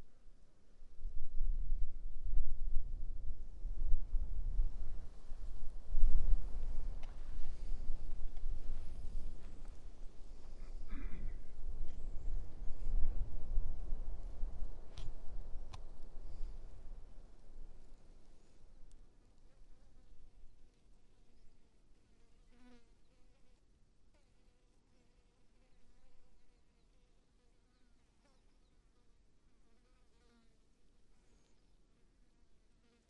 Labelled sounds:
Pharaoh Eagle-Owl (Bubo ascalaphus)
- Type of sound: song